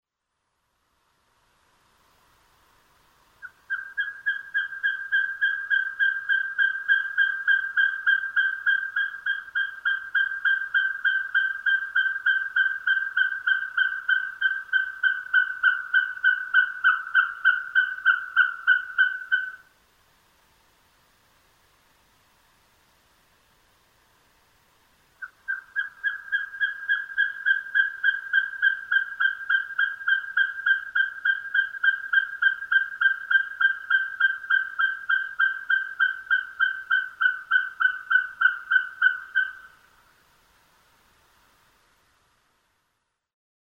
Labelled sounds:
Austral Pygmy Owl (Glaucidium nana)
- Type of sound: song
- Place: Parque Nacional Lanin (Puerto Canoas), Neuquen, Argentina
- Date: 2002-01-20